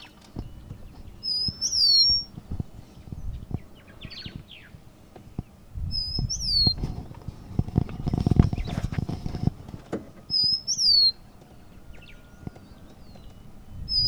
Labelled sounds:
Rufous-naped Lark (Mirafra africana)
- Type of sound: call
- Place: Kaalspruit, near De Brug, Bloemfontein, Free State, South Africa
- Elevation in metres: 1300
- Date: 2023-12-10 08:30